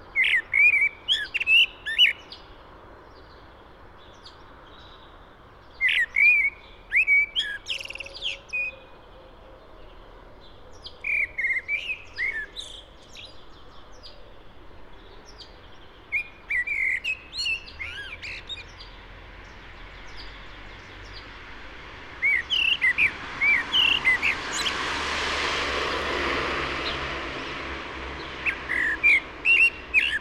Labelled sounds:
Common Blackbird (Turdus merula)
- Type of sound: song